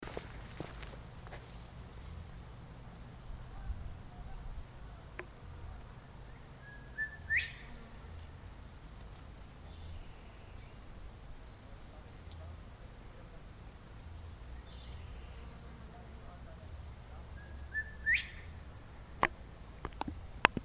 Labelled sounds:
Spot-bellied Bobwhite (Colinus leucopogon)
- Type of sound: call
- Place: Francisco Morazán, Honduras
- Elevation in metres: 1100
- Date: 2015-11-01 09:00